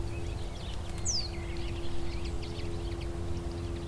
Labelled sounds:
Common Reed Bunting (Emberiza schoeniclus)
- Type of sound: call
- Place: Alt Camp (near El Pla de Santa Maria), Tarragona, Catalunya, Spain
- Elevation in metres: 320
- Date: 2020-11-16 08:30